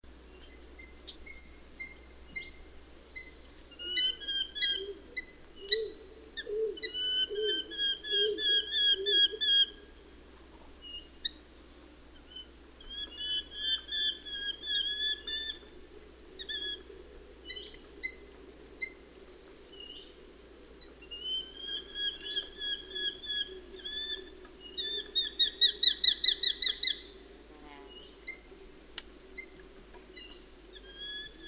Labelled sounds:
Eurasian Hobby (Falco subbuteo)
- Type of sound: song
- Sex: female, male
- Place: Leoncin, Poland
- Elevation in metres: 70
- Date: 2014-07-18 10:00
- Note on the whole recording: Male with just attracted female visiting/showing the female defended/possessed by male nest of Raven. Female inspecting the nest for extent of damage after fledglings of Ravens. Nest was not accepted and female live the male. In the background sub colony of Stock Doves as an effect of "umbrella species" Ravens (present nearby) and Hobby